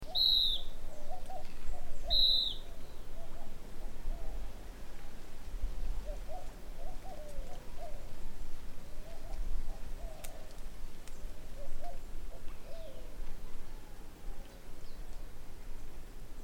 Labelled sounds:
Puerto Rican Flycatcher (Myiarchus antillarum)
- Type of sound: call
- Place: Guánica State Forest, Guánica, Puerto Rico
- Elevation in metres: 190
- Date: 2014-03-08 08:33
- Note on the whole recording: A couple burry notes at beginning, and then more familiar whistled notes, sparsely given. Habitat is dry tropical forest